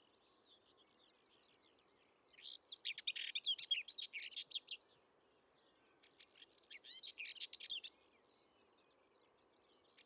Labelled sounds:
Common Whitethroat (Curruca communis)
- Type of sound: song